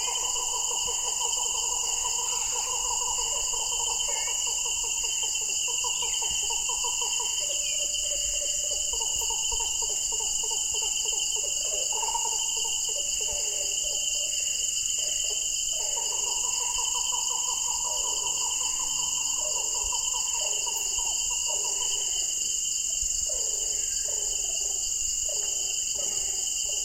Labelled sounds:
Great Blue Turaco (Corythaeola cristata)
- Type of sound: call